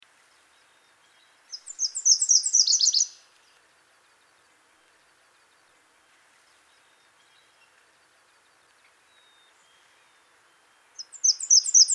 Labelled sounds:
Nashville Warbler (Leiothlypis ruficapilla)
- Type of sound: call, song
- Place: Huron National Forest, near Mio, Michigan, United States
- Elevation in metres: 360
- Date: 2011-05-16 06:51